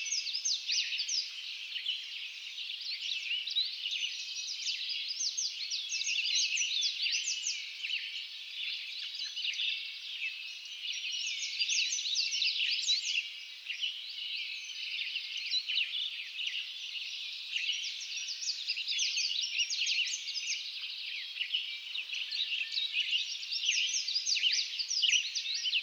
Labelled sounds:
Red-faced Warbler (Cardellina rubrifrons)
- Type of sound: dawn song